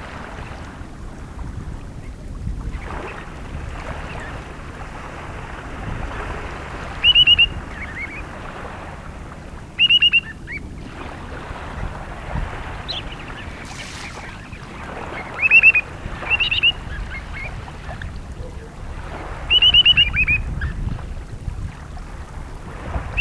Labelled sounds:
Terek Sandpiper (Xenus cinereus)